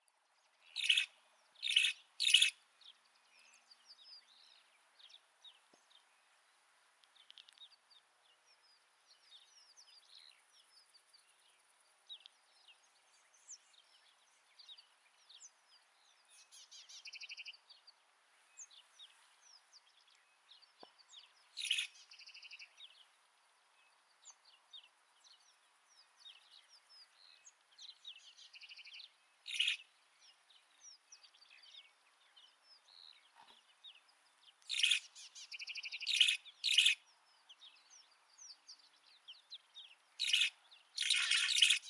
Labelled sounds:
Long-tailed Fiscal (Lanius cabanisi)
- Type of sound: call
- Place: Swara Plains Conservancy, Lukenya, Machakos County, Kenya
- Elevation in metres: 1600
- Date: 2020-02-01 08:15